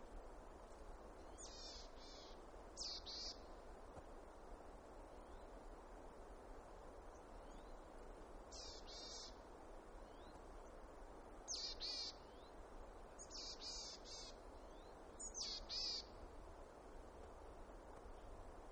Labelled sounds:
Boreal Chickadee (Poecile hudsonicus)
- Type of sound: call